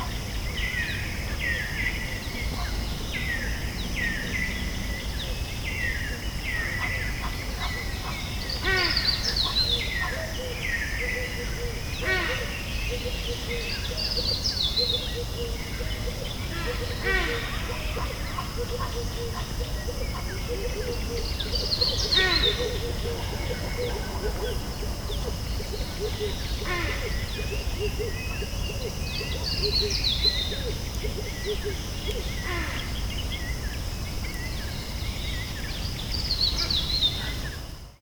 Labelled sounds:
Green Crombec (Sylvietta virens)
- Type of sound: song